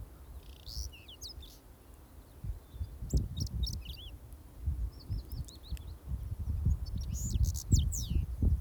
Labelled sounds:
Whinchat (Saxicola rubetra)
- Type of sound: song
- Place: North East Derbyshire District (near Owler Bar), Derbyshire, England, United Kingdom
- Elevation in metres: 280
- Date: 2024-04-30 06:00